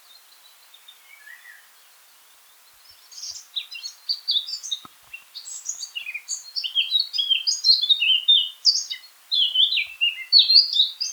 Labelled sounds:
Eurasian Blackcap (Sylvia atricapilla)
- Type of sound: song